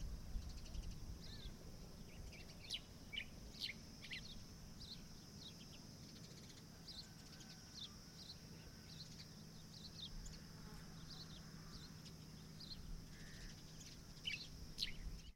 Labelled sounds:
Yellow-throated Sparrow (Gymnoris xanthocollis)
- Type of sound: call